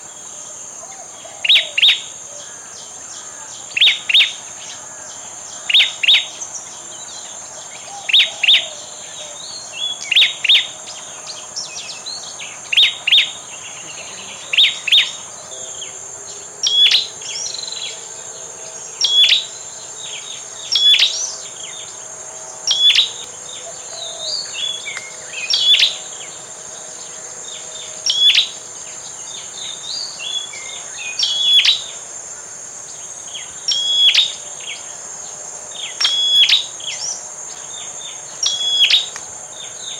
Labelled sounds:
Ashy Tailorbird (Orthotomus ruficeps)
- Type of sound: song
- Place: Peninsular Malaysia (near Kuala Selangor), Selangor, Malaysia
- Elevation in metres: 10
- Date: 1984-04-22 08:50
- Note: Several birds Inside mangroves along Selangor River